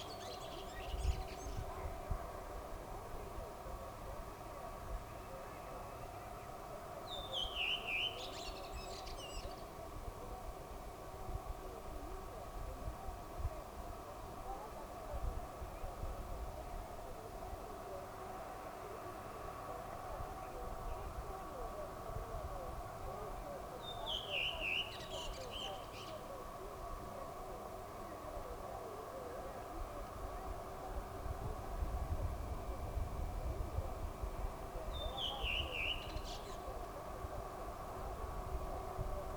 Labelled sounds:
Redwing (Turdus iliacus)
- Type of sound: song